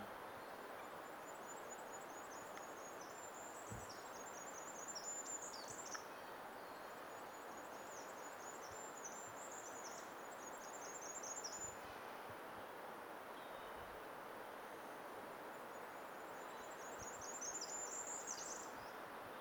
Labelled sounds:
Goldcrest (Regulus regulus)
- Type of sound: song
- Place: Nairn, Laikenbuie farm, United Kingdom
- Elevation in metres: 70
- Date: 2019-05-03 14:30